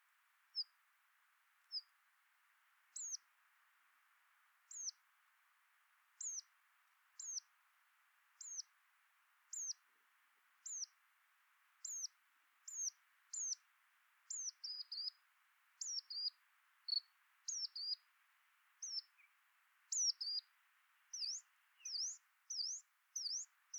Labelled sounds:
Bluethroat (Luscinia svecica)
- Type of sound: song
- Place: Sag DOT Station, North Slope, Alaska, United States
- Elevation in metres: 460
- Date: 2020-06-02 08:30